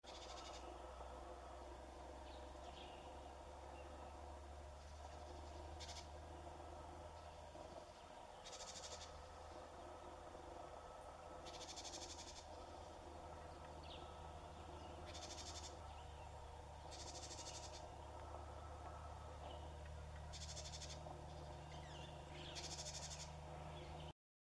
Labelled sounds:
Cinereous Tit (Parus cinereus)
- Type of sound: call
- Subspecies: stupae
- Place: Dhakna, Melghat Tiger Reserve, Amravati, Maharashtra, India
- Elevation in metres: 420
- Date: 2014-03-25 06:00
- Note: Two birds seen in dense vegetation of Teak, the subspecies stupae found only in Central & Peninsular India across the globe